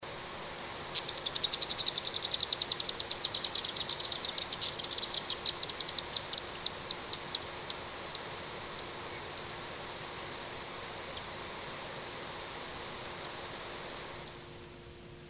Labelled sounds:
Tawny Tit-Spinetail (Sylviorthorhynchus yanacensis)
- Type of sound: call
- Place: Cusco: Abra Malaga (Polylepis woodland), Peru
- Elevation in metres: 4300
- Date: 1983-07-17